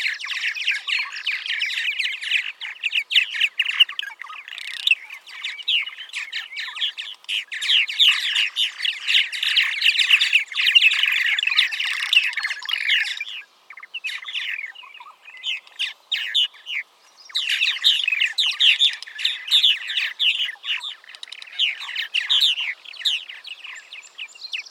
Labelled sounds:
Purple Martin (Progne subis)